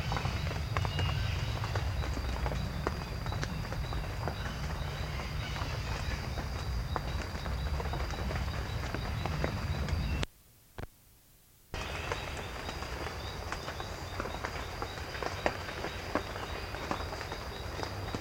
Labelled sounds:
Little Tinamou (Crypturellus soui)
- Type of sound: song